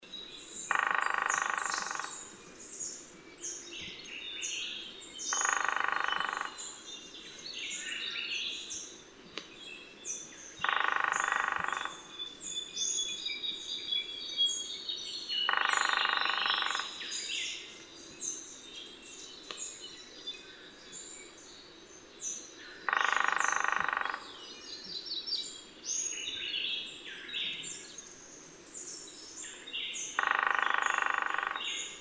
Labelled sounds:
Hairy Woodpecker (Leuconotopicus villosus)
- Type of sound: drumming
- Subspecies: sanctorum
- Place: Campamento El Triunfo, Chiapas, Mexico
- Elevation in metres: 2000
- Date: 2015-03-25 07:13
- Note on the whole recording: ID circumstantial--I just heard a Hairy rattle in this area, and it sounds right for Hairy, but not seen